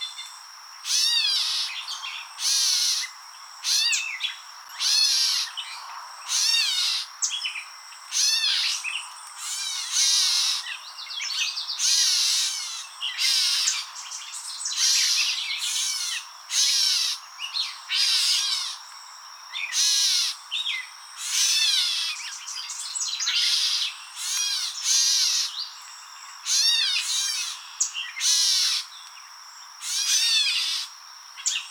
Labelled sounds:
Grey Catbird (Dumetella carolinensis)